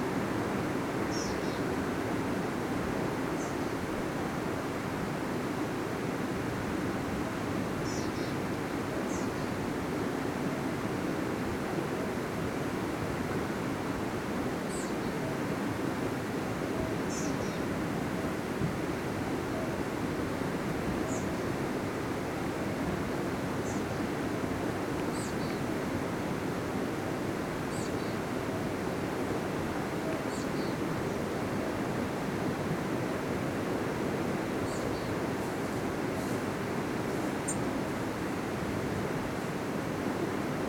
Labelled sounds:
Grey-headed Chickadee (Poecile cinctus)
- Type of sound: call